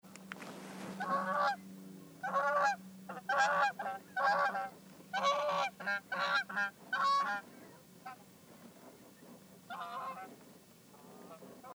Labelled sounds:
Canada Goose (Branta canadensis)
- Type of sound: alarm call
- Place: Tyre (near Seneca Falls), Seneca County, New York, United States
- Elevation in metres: 120
- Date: 2020-04-08 14:30